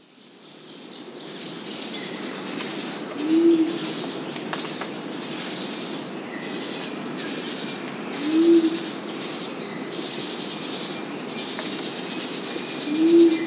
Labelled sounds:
Superb Fruit Dove (Ptilinopus superbus)
- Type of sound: call, song
- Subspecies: superbus
- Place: Mt Lewis, Atherton Tableland, Qld, Australia
- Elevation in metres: 1000
- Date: 2017-01-19 08:30
- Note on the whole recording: Single note calls with a short accelerated phrase at 0:25